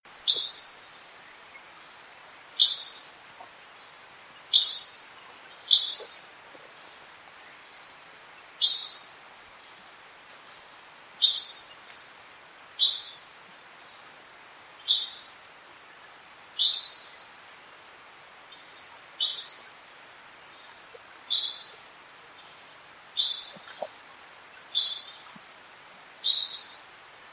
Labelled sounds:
Sri Lanka Blue Magpie (Urocissa ornata)
- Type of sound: call
- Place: Kitulgala, Kegalle, Sabaragamuwa Province, Sri Lanka
- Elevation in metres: 80
- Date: 2015-02-02 07:30